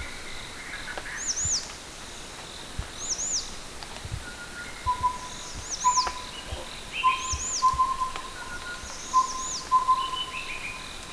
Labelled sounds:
Collared Owlet (Taenioptynx brodiei)
- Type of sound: song